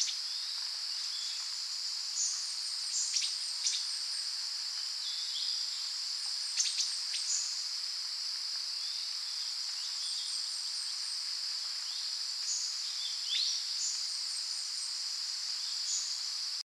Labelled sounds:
Black-naped Monarch (Hypothymis azurea)